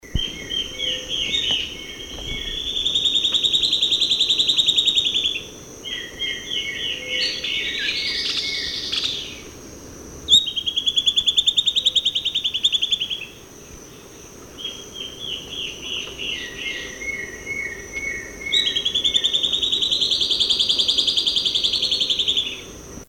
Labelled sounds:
Silvered Antbird (Sclateria naevia)
- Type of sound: song
- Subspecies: argentata
- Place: Napo: 1 km S Puerto Napo, Ecuador
- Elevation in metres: 443
- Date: 1991-12-15